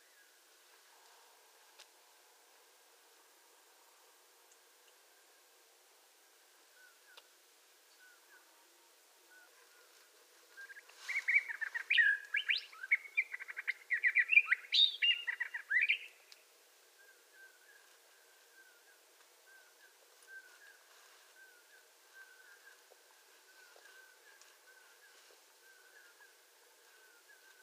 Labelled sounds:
Curve-billed Thrasher (Toxostoma curvirostre)
- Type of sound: dawn song